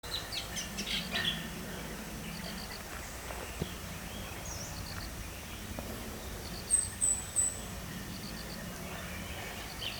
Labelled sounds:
Snowy-browed Flycatcher (Ficedula hyperythra)
- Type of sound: call
- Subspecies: hyperythra
- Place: Tatkon, Yamethin, Naypyidaw Union Territory, Myanmar
- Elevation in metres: 440
- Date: 2015-10-26 08:30